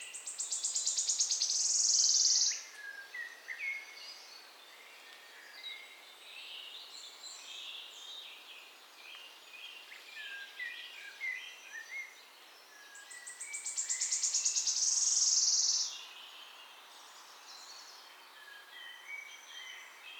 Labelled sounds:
Wood Warbler (Phylloscopus sibilatrix)
- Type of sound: song